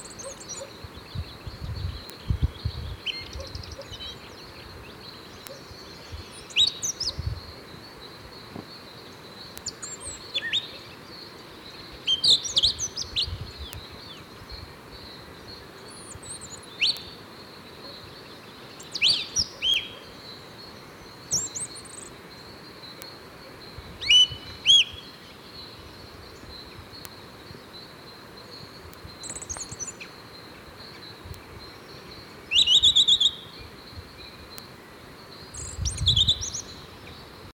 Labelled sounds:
Pale-eyed Thrush (Turdus leucops)
- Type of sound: song